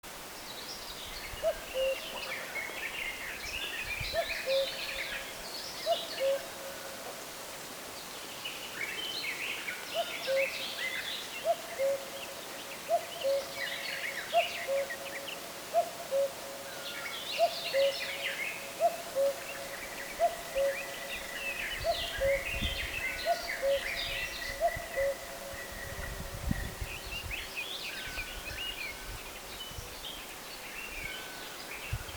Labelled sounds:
Common Cuckoo (Cuculus canorus)
- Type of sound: song
- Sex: male
- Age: adult
- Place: Malyi Ermuchash, Kilemarskiy Rayon, Mari El Republic, Russian Federation
- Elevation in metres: 90
- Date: 2023-06-26 06:00